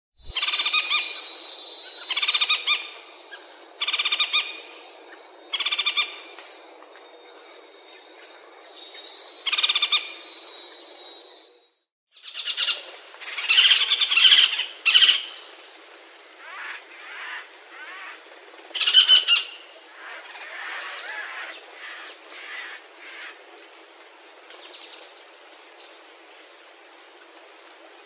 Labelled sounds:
Yellow-tufted Woodpecker (Melanerpes cruentatus)
- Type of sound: alarm call
- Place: Montagne des chevaux - Roura, French Guiana
- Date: 2010-04-18 09:30